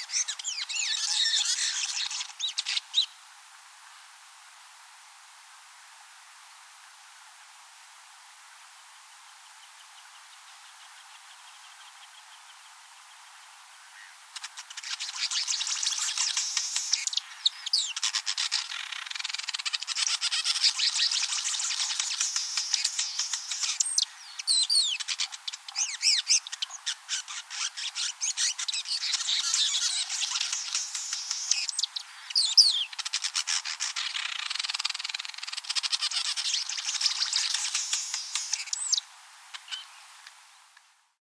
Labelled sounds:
Speke's Weaver (Ploceus spekei)
- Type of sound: song
- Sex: male
- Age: juvenile
- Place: Sentrim Lodge, Lake Elementaita, Kenya
- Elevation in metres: 1800
- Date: 2017-03-31 09:30